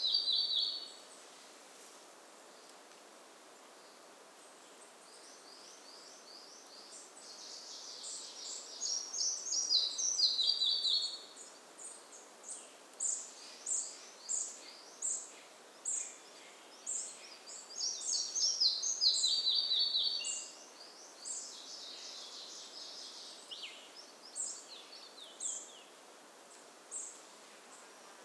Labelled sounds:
Red-breasted Flycatcher (Ficedula parva)
- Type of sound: song